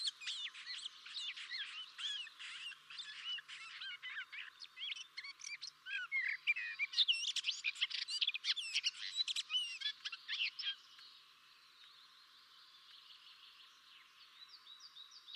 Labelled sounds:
Garden Warbler (Sylvia borin)
- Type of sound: Song